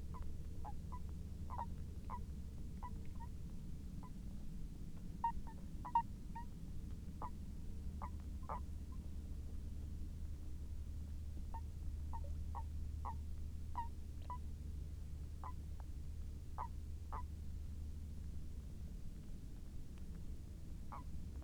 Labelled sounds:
Common Toad (Bufo bufo)
- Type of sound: advertisement call